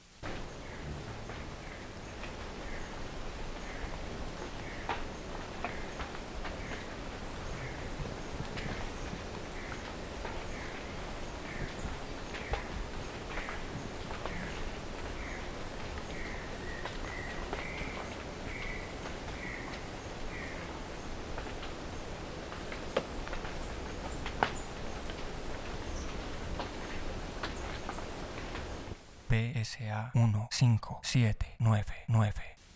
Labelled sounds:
Tawny-breasted Tinamou (Nothocercus julius)
- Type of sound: call, song
- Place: Apía, Risaralda, Colombia
- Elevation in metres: 2200